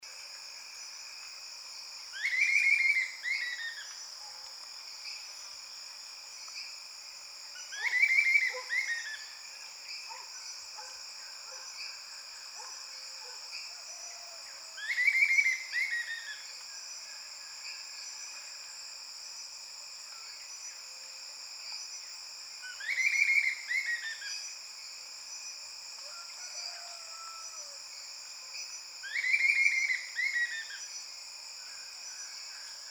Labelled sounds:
Bright-rumped Attila (Attila spadiceus)
- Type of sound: song
- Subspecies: spadiceus
- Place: Remire-Montjoly, Remire-Montjoly, Cayenne, French Guiana
- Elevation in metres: 30
- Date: 2015-03-01 7:23